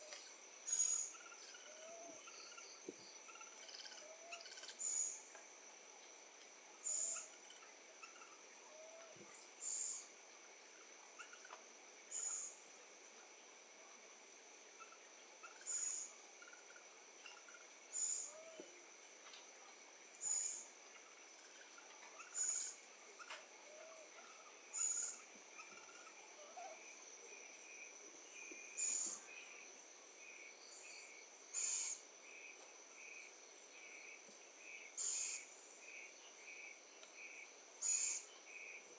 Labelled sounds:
Sunda Scops Owl (Otus lempiji)